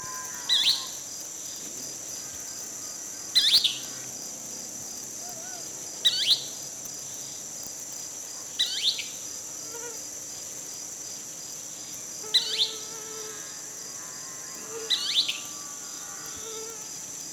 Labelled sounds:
Thick-billed Kingbird (Tyrannus crassirostris)
- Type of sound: call
- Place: San Blas area, Nayarit, Mexico
- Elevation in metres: 0
- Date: 2002-04-01 17:30
- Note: ID certainty 100%. (Archiv. tape 145 side A track 50 seq. A)